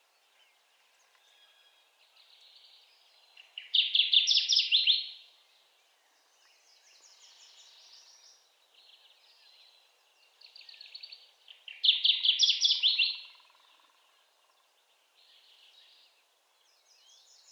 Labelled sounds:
Kirtland's Warbler (Setophaga kirtlandii)
- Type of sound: song